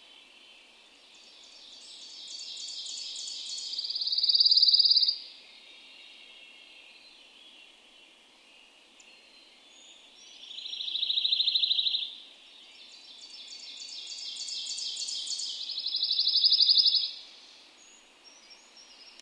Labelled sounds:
Pine Warbler (Setophaga pinus)
- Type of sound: song